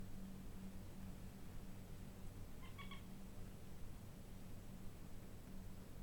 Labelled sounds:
Common Moorhen (Gallinula chloropus)
- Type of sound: call, flight call, nocturnal flight call
- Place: Stiens, Leeuwarden, Friesland, Netherlands
- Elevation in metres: 0
- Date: 2021-11-10 02:46